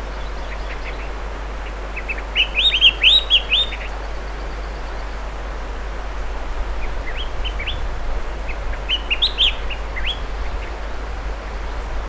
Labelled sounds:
Collared Finchbill (Spizixos semitorques)
- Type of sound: song